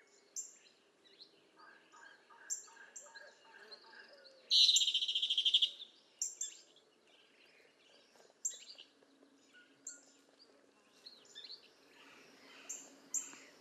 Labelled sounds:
Thick-billed Kingbird (Tyrannus crassirostris)
- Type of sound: call